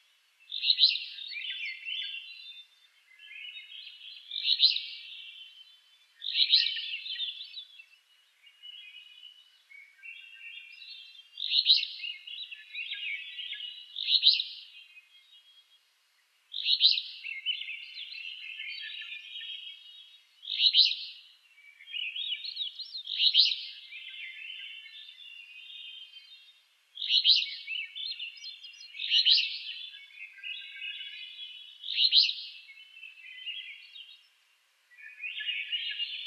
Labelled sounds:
Alder Flycatcher (Empidonax alnorum)